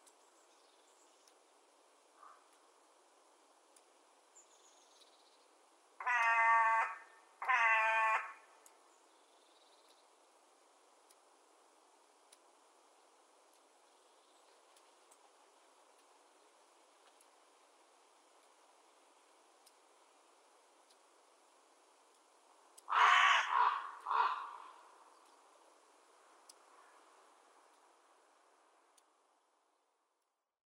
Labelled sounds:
Hooded Crow (Corvus cornix)
- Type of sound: call